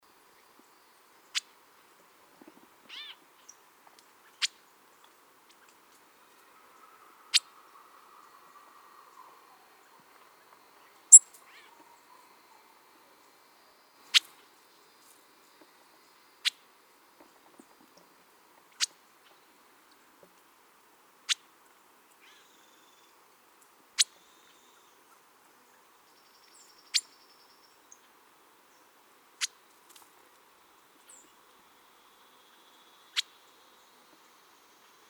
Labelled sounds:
Diademed Tanager (Stephanophorus diadematus)
- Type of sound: call
- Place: Road to Pedra do Baú, Campos do Jordão, SP, Brazil
- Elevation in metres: 1700
- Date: 2002-04-02 12:01